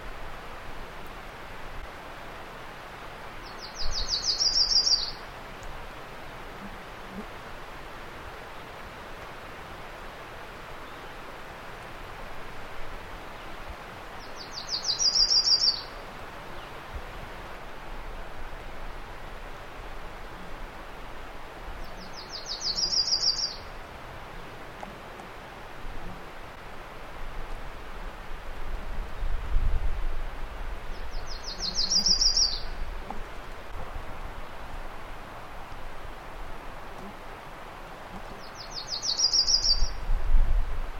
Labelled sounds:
Myrtle Warbler (Setophaga coronata)
- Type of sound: song